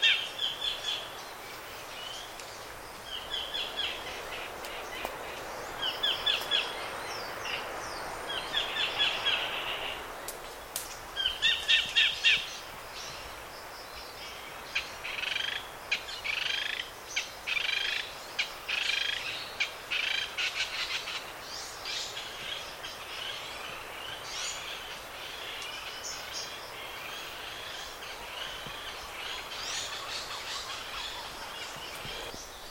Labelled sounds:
Collared Kingfisher (Todiramphus chloris)
- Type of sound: call